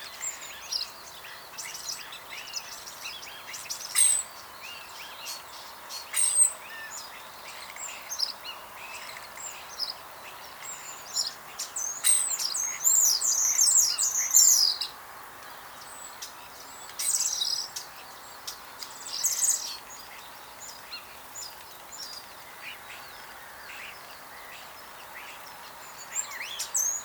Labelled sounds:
Common Starling (Sturnus vulgaris)